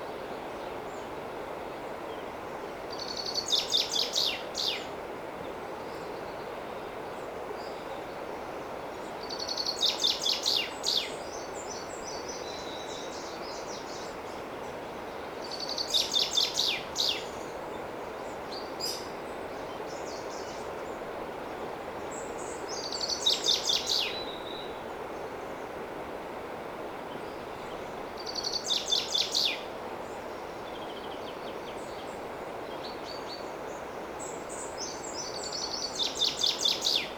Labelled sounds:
Common Chaffinch (Fringilla coelebs)
- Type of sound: song